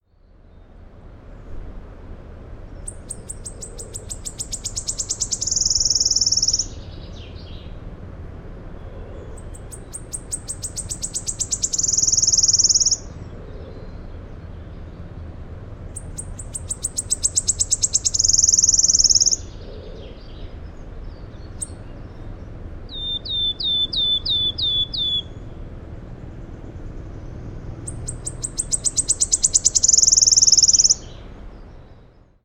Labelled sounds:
Wood Warbler (Phylloscopus sibilatrix)
- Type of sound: song
- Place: Taberg station, Jönköping, Jönköpings län, Sweden
- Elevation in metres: 220
- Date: 2019-05-17 09:00